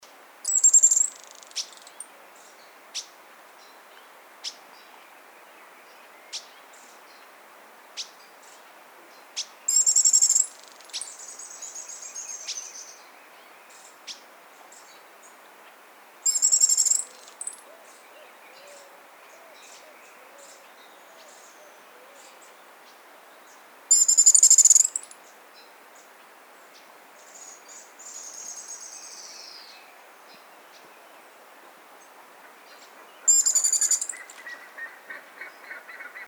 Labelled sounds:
Striolated Tit-Spinetail (Leptasthenura striolata)
- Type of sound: song
- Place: Parque Nacional Aparados da Serra, Cambará do Sul, RS, Brazil
- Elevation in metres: 940
- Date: 2008-08-06 07:05
- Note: In a wooded valley just north of the park. After playback